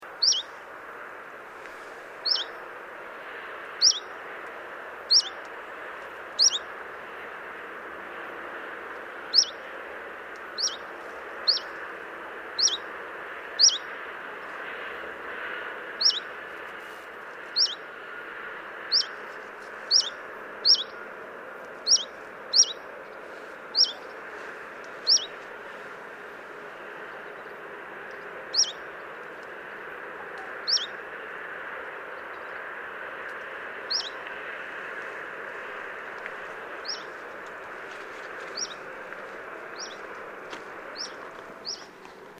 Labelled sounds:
Common Chiffchaff (Phylloscopus collybita)
- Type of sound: call
- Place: Torrent del Castell, PN.Montserrat, Spain
- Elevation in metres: 440
- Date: 2016-11-17 18:13